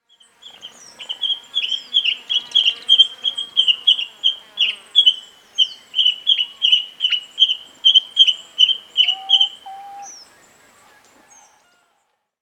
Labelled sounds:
White-browed Treecreeper (Climacteris affinis)
- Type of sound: song
- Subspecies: affinis
- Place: Bowra Station, near Cunnamulla, Queensland, Australia
- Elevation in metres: 200
- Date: 2015-10-14 09:00